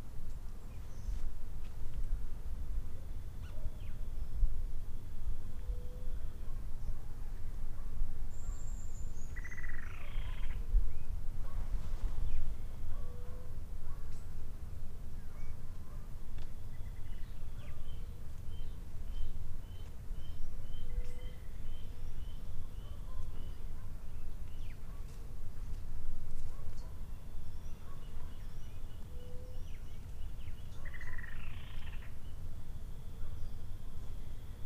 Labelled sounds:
Rusty-winged Antwren (Herpsilochmus frater)